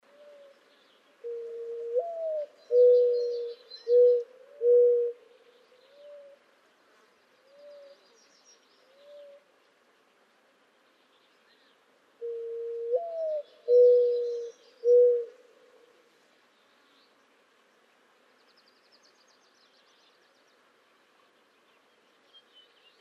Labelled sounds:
Mourning Dove (Zenaida macroura)
- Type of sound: song
- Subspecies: marginella
- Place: San Bernardino National Wildlife Refuge, Cochise County, Arizona, United States
- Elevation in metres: 1100
- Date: 2015-05-25 11:05
- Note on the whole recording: singing from medium height in a tall mesquite; Individual No 3 recorded on this date